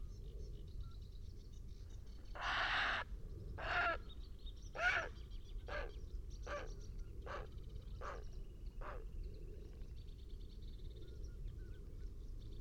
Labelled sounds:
Grey Heron (Ardea cinerea)
- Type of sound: nocturnal flight call
- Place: Tacumshin Lake (East End), County Wexford, Ireland
- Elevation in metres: 0
- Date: 2022-07-09 02:00